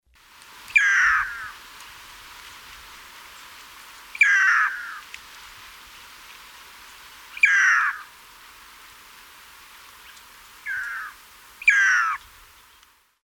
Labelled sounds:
Chestnut-crowned Antpitta (Grallaria ruficapilla)
- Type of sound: call
- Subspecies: connectens
- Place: Loja: Bosque de Hanne, 2 km WSW Utuana, Ecuador
- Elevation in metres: 2500